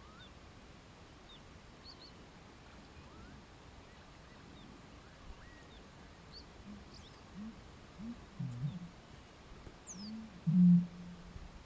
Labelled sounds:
Eurasian Bittern (Botaurus stellaris)
- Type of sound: song